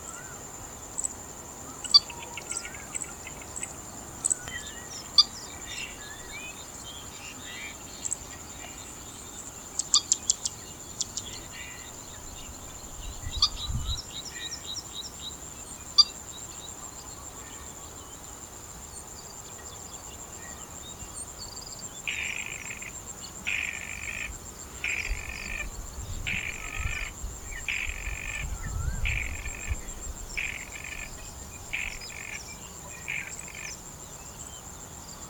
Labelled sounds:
Slaty-breasted Rail (Lewinia striata)
- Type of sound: call, song
- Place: Lat Krabang, Thailand
- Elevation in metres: 0
- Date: 2019-03-16 17:00